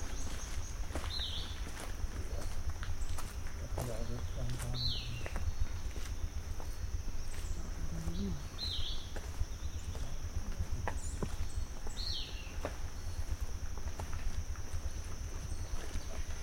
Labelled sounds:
Euler's Flycatcher (Lathrotriccus euleri)
- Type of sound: song